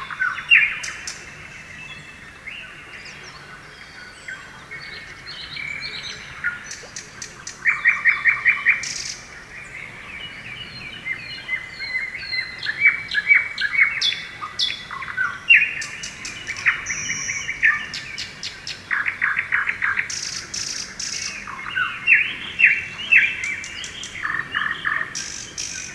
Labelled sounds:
Thrush Nightingale (Luscinia luscinia)
- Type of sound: song